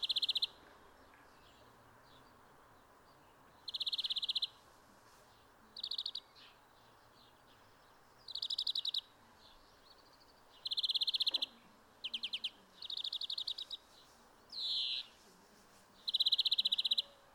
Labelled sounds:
European Greenfinch (Chloris chloris)
- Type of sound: song